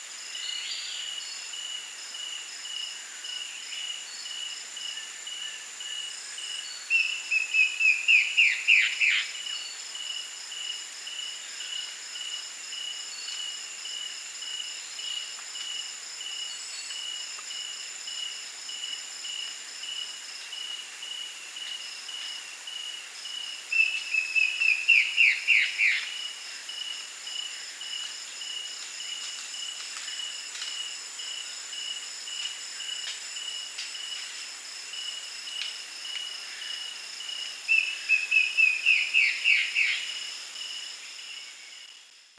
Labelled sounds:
Imeri Warbling Antbird (Hypocnemis flavescens)
- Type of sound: call